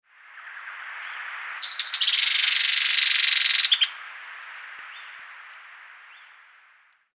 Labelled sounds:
Dark-bellied Cinclodes (Cinclodes patagonicus)
- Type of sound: song
- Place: PN Puyehue, X Region, Chile
- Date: 1999-11-11